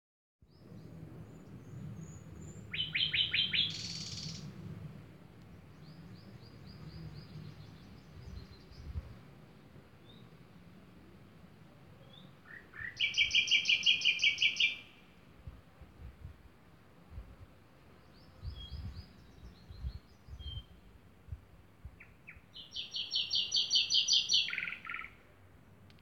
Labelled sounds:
Common Nightingale (Luscinia megarhynchos)
- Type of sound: song
- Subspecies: golzii
- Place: Jebel Akhdar, Oman
- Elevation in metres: 2100
- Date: 2016-04-29 14:30
- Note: Singing on passage. Another male holding territory 50 metres away also singing